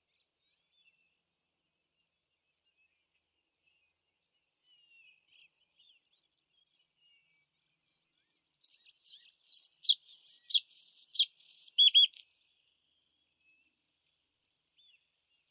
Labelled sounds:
Bluethroat (Luscinia svecica)